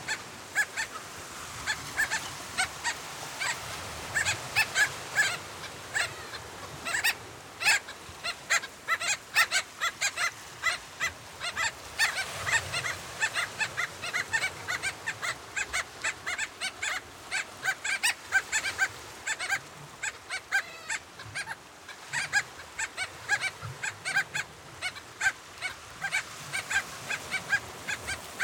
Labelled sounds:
Bridled Tern (Onychoprion anaethetus)
- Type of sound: call